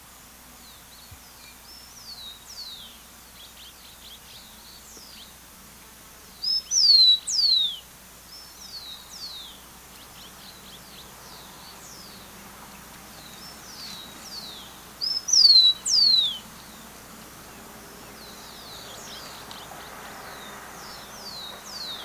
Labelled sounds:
Rufous-collared Sparrow (Zonotrichia capensis)
- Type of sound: song
- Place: Cañón del río Barbas, Filandia, Quindío, Colombia
- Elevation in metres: 1800
- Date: 2007-12-27 12:00